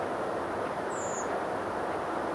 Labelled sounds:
Redwing (Turdus iliacus)
- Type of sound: nocturnal flight call
- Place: Saint-Rambert-d'Albon, Drôme, Auvergne-Rhône-Alpes, France
- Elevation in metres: 160
- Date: 2020-04-03 02:00